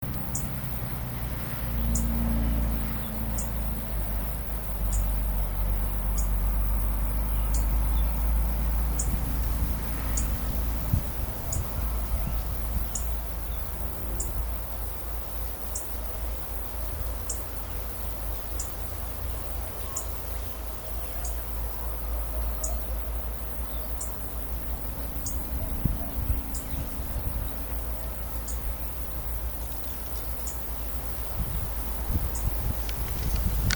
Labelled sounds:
Prevost's Ground Sparrow (Melozone biarcuata)
- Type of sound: call
- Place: El Tizatillo, near Tegucigalpa, Honduras
- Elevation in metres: 1300
- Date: 2016-06-25 09:30